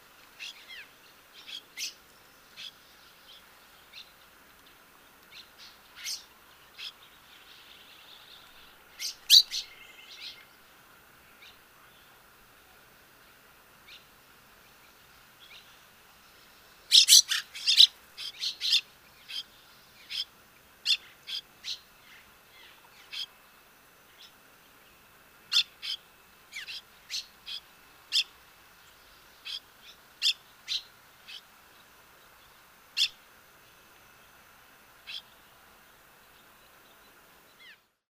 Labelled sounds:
American Cliff Swallow (Petrochelidon pyrrhonota)
- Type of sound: begging call